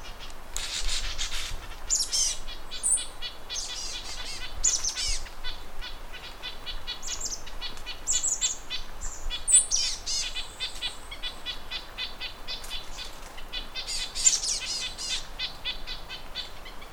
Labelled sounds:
Red-breasted Nuthatch (Sitta canadensis)